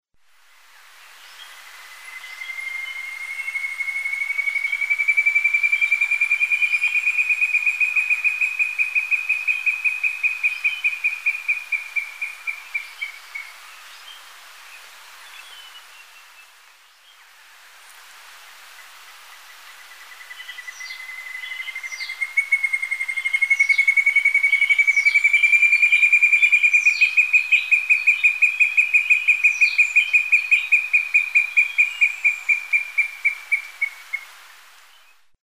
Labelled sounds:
Tyrannine Woodcreeper (Dendrocincla tyrannina)
- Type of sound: song
- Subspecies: tyrannina
- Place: Pichincha: Tandayapa ridge 3 km SSW Tandayapa, Ecuador
- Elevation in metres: 2300